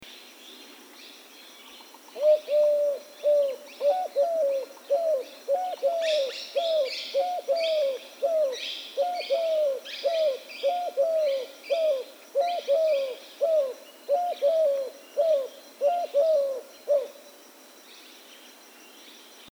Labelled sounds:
Eurasian Collared Dove (Streptopelia decaocto)
- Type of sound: song
- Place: Melghat Tiger Reserve, Maharashtra, India
- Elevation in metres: 650
- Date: 2013-01-31 16:00